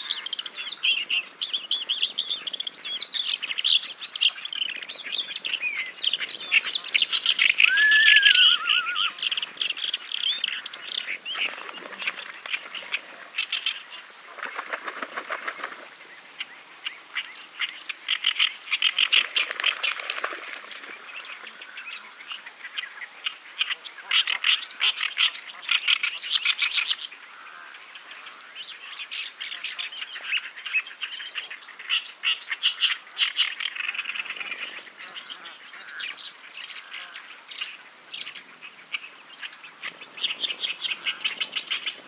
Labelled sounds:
Paddyfield Warbler (Acrocephalus agricola)
- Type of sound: song